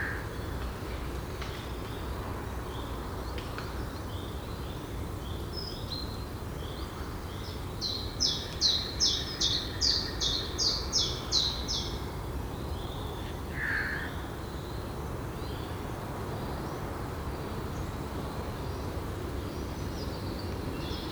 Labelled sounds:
Lady Amherst's Pheasant (Chrysolophus amherstiae)
- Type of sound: call